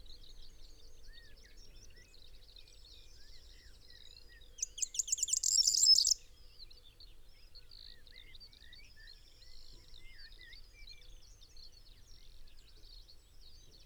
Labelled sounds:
Corn Bunting (Emberiza calandra)
- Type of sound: song